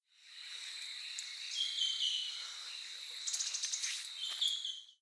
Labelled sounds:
Humblot's Sunbird (Cinnyris humbloti)
- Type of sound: call
- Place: above Mvouni, Grand Comoro, Comoros
- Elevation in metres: 1300
- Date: 2012-11-08 09:00